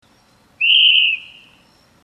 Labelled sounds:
Yellow-bellied Elaenia (Elaenia flavogaster)
- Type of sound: call
- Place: Lake Coter Ecolodge, Costa Rica
- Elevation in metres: 600
- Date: 2006-07-03 15:30